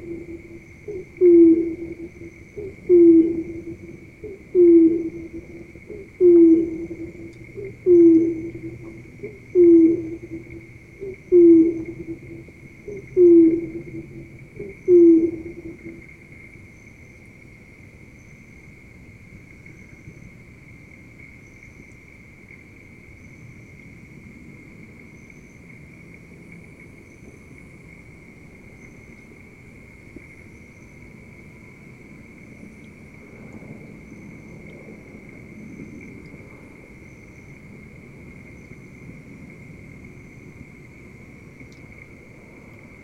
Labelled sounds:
Japanese Night Heron (Gorsachius goisagi)
- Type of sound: song